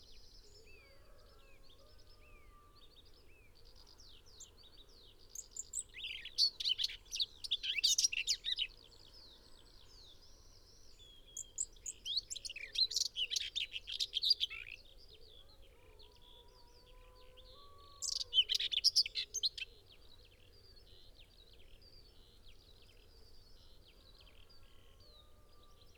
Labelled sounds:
Common Whitethroat (Curruca communis)
- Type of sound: song